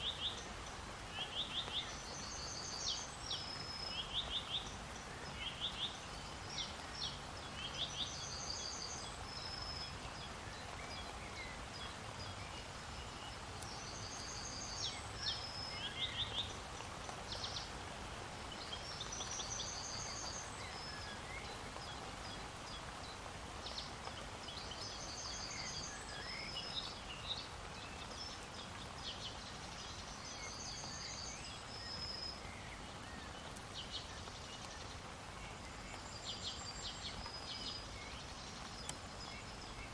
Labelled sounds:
Blyth's Reed Warbler (Acrocephalus dumetorum)
- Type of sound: song